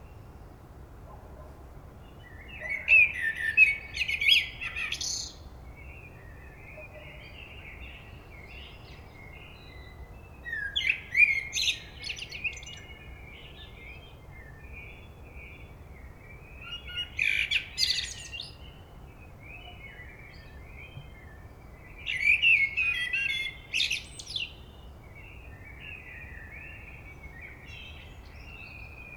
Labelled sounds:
Common Blackbird (Turdus merula)
- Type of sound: song